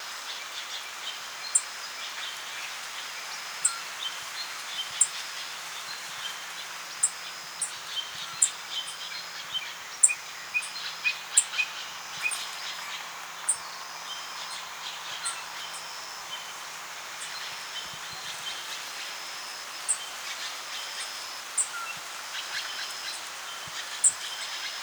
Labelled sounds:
Black-faced Bunting (Emberiza spodocephala)
- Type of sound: call
- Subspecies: sordida
- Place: Longteng Bridge, Sanyi Township, Miaoli County, Taiwan
- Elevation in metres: 280
- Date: 2018-03-22 17:00
- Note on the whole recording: Tascam DR100 MKIII + Rode NTG3. About 5m away. Saw one adult male calling but there were more birds calling. With help of the playback of the same call recorded few minutes ago